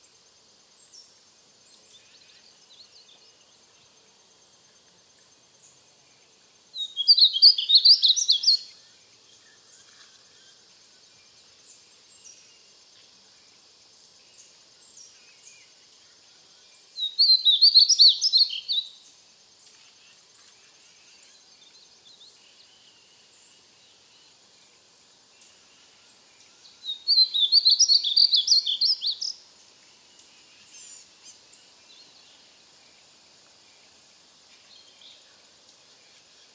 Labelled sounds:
Painted Bunting (Passerina ciris)
- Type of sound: song